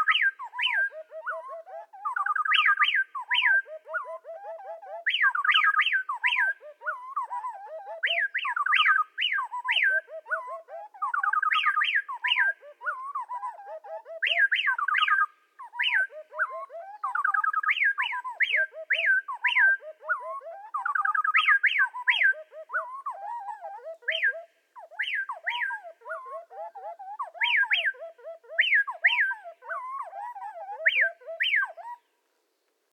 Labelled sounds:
Plain-tailed Wren (Pheugopedius euophrys)